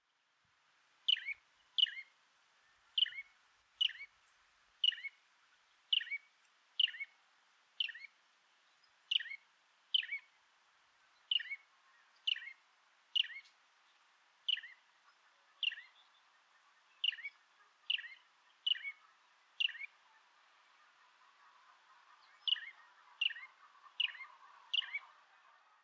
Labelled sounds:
Singing Cisticola (Cisticola cantans)
- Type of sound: song
- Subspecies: swanzii
- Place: Station de recherche de SOTUBA, Bamako, Mali
- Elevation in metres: 320
- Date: 2016-04-09 08:30